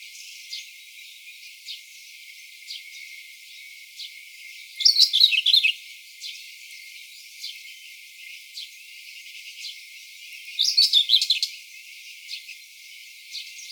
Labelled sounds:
Common Whitethroat (Curruca communis)
- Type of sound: song